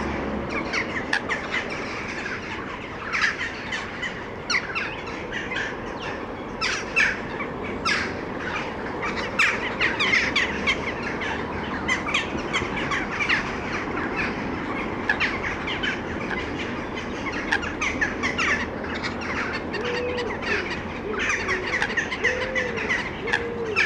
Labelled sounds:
Western Jackdaw (Coloeus monedula)
- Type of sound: call